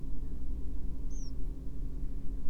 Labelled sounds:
Tree Pipit (Anthus trivialis)
- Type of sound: flight call, nocturnal flight call
- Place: Minnertsga, Waadhoeke, Friesland, Netherlands
- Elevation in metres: 0
- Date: 2024-04-06 06:00